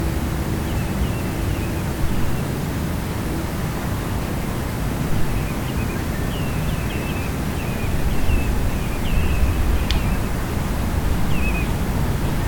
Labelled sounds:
Common Redshank (Tringa totanus)
- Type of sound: nocturnal flight call
- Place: Amersfoort, Amersfoort, Utrecht, Netherlands
- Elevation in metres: 10
- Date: 2021-09-03 23:50